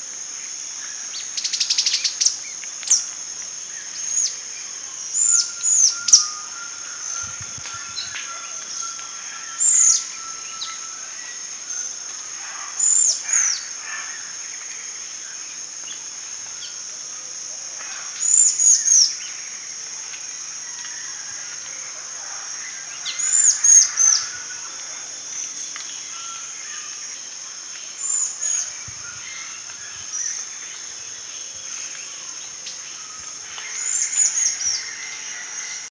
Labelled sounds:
White-eyed Stipplethroat (Epinecrophylla leucophthalma)